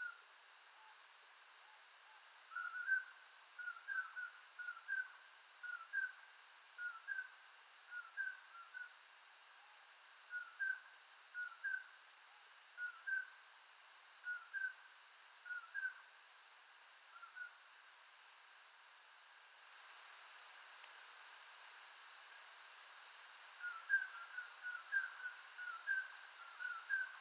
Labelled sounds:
Common Poorwill (Phalaenoptilus nuttallii)
- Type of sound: song